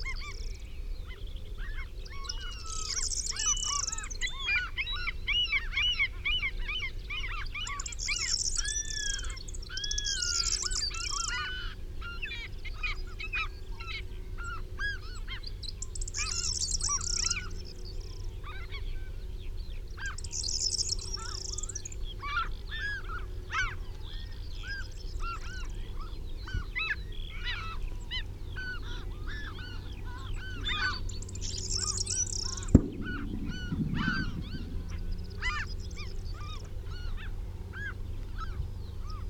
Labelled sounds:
Common Gull (Larus canus)